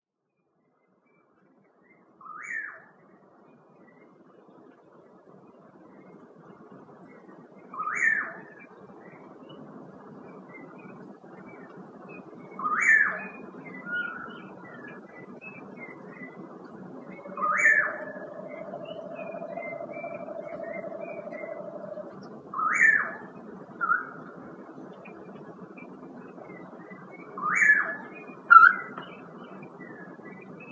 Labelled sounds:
Pauraque (Nyctidromus albicollis)
- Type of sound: call
- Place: Intervales State Park (near Ribeirão Grande), Ribeirão Grande, São Paulo, Brazil
- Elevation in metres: 850
- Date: 2023-11-06 04:30